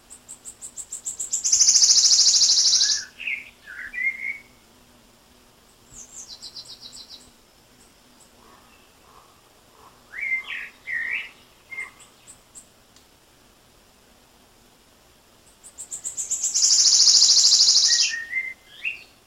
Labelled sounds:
Wood Warbler (Phylloscopus sibilatrix)